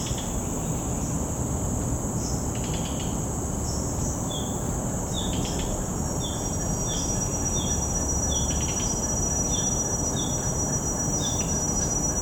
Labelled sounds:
Green-backed Flycatcher (Ficedula elisae)
- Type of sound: call
- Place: Dairy Farm Nature Park, Singapore
- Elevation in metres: 40
- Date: 2022-02-13 10:00
- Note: Bird heard calling from the same spot as where the male Green-backed Flycatcher was last seen a week ago. So I assumed this to be the same bird